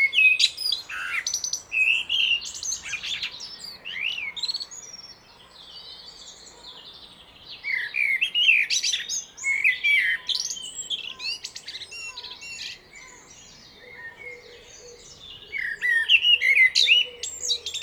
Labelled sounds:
Common Blackbird (Turdus merula)